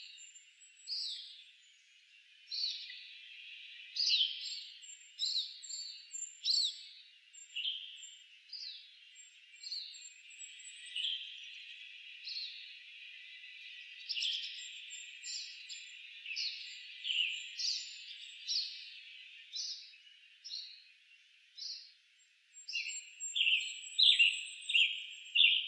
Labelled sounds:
Western Tanager (Piranga ludoviciana)
- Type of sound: song